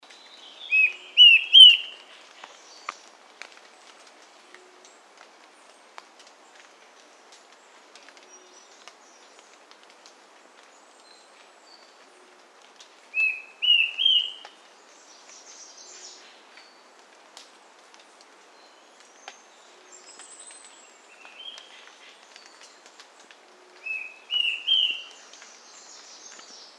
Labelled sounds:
Cundinamarca Antpitta (Grallaria kaestneri)
- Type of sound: song
- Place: Monterredondo, Cundinamarca, Colombia
- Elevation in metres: 2480
- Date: 2010-02-21 07:34